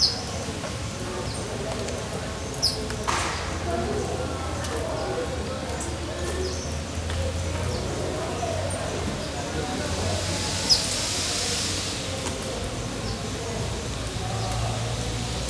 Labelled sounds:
Saffron Finch (Sicalis flaveola)